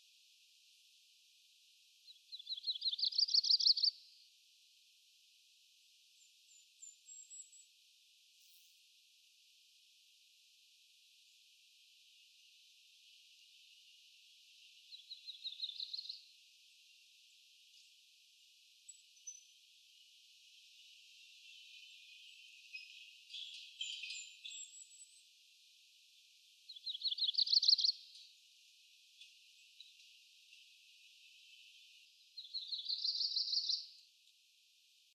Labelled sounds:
Audubon's Warbler (Setophaga auduboni)
- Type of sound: song